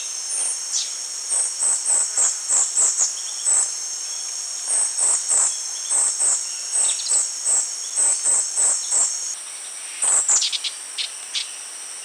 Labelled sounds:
Buzzing Flowerpecker (Dicaeum hypoleucum)
- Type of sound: call
- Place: Davao City, Davao del Sur, Davao Region, Philippines
- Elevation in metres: 1100
- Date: 1985-03-27 11:45
- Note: One bird in trees at forest clearing behind Eagle Breeding Station